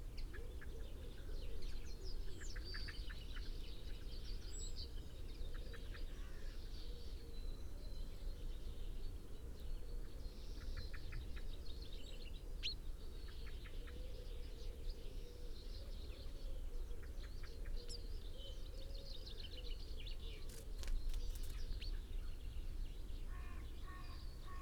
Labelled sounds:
Common Chaffinch (Fringilla coelebs)